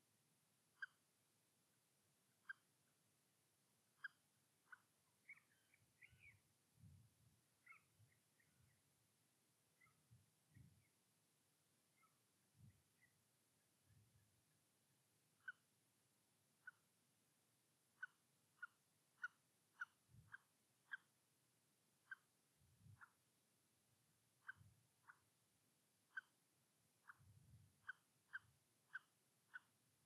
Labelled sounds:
White-tailed Ptarmigan (Lagopus leucura)